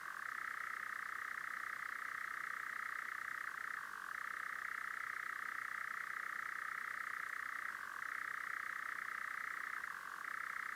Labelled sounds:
European Nightjar (Caprimulgus europaeus)
- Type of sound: song